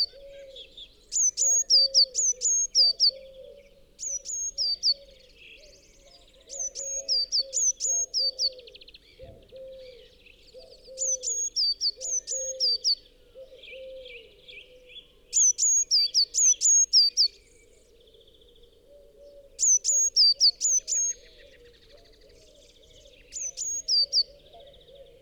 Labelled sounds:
Eurasian Blue Tit (Cyanistes caeruleus)
- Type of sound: song